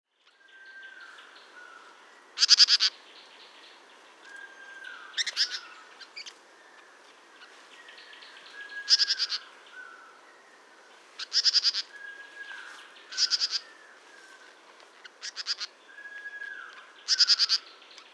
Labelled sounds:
Malagasy Paradise Flycatcher (Terpsiphone mutata)
- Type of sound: call
- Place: Zombitse NP, Toliara Prov., Madagascar
- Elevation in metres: 800
- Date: 2015-11-04 08:22
- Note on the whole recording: Contact call from a pair who swapped incubation